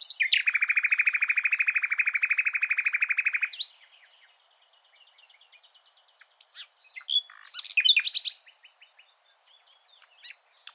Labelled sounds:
Common Nightingale (Luscinia megarhynchos)
- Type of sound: song